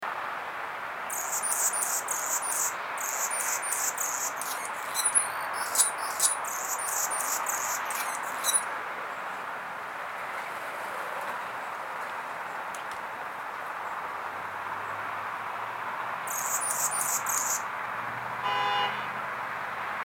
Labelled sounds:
Anna's Hummingbird (Calypte anna)
- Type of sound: song
- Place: Arizona (near Tucson), Pima County, Arizona, United States
- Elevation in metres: 750
- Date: 2017-01-15 12:30
- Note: Home in Tucson along the San Juan Wash which is heavily wooded with Mesquite trees. I was standing about 10 feet from the singing male. He was perched and facing my direction. The busy 6 lane roadway lies about 150' away. I ran a High Pass Filter to soften the background traffic sound